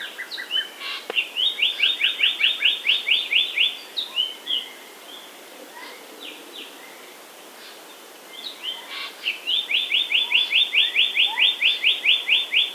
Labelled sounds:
Ashy Drongo (Dicrurus leucophaeus)
- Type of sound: song